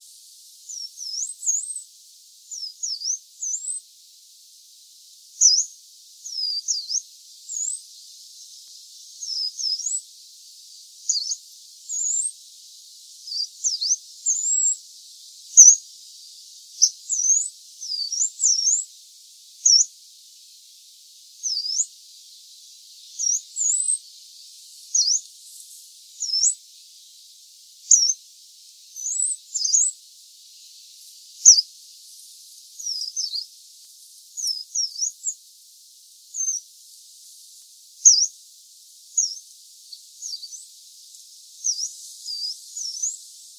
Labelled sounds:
Yellow-browed Warbler (Phylloscopus inornatus)
- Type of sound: subsong
- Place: Bloemendaal, Bloemendaal, North Holland, Netherlands
- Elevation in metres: 10
- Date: 2013-10-04 12:00